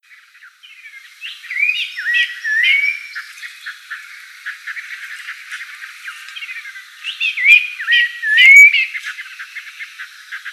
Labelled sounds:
Tanzanian Illadopsis (Illadopsis distans)
- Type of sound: call, song
- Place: Amani_East_Usambara_37_Tanzania, Tanzania
- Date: 2022-05-26 06:47